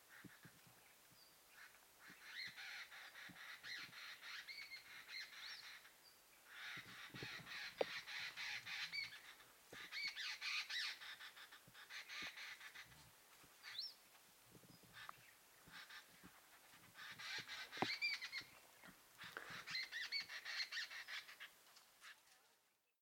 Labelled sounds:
Jungle Babbler (Argya striata)
- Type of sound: call